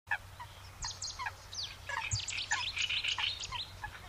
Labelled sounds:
Cetti's Warbler (Cettia cetti)
- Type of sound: song
- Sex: male
- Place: dehesa de abajo, puebla del río, sevilla, andalucía, Spain
- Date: 2015-05-17
- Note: En este lugar se realizan actividades de caza y ganadería a la par que es utilizado como lugar de esparcimiento por los autóptonos. Además es un espacio valioso para la fauna y allí se encuentra la mayor colonia de cigueña blanca sobre acebuche. El hábitat consta de un gran pinar, un bosque adehesado de acebuches, un erial y un sistema dulceacuícola compuesto por el arroyo Majaberraque y la laguna donde desemboca